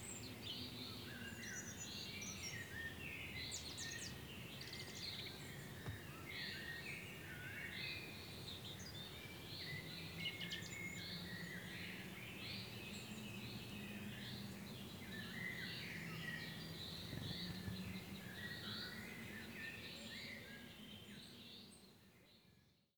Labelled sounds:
European Robin (Erithacus rubecula)
- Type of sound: song